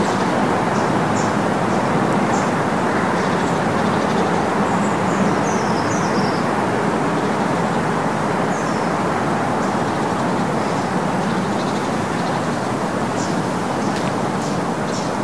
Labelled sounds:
Long-tailed Tit (Aegithalos caudatus)